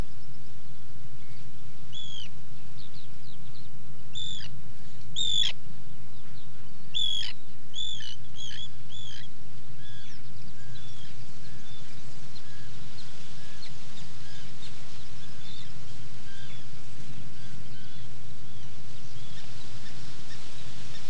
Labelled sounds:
Arctic Tern (Sterna paradisaea)
- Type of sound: flight call
- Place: Carne, Wexford, County Wexford, Ireland
- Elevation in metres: 0
- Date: 2022-06-22 07:30